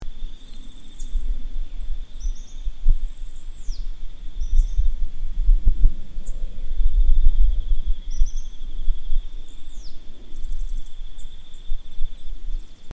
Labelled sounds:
Blue-necked Tanager (Stilpnia cyanicollis)
- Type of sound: song
- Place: Ebéjico, Antioquia, Colombia
- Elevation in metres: 1100
- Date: 2017-06-30 09:00
- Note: Not sure but maybe different individual as XC454478